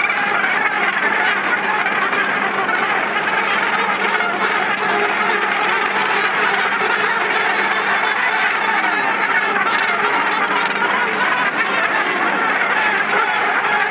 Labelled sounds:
Cape Gannet (Morus capensis)
- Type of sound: colony with thousands calling